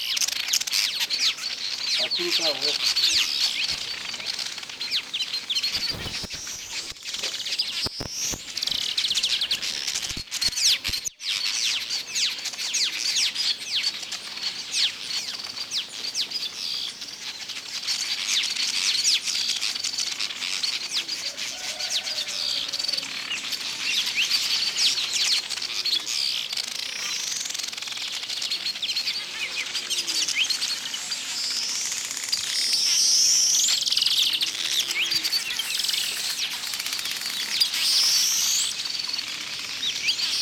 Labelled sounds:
Village Weaver (Ploceus cucullatus)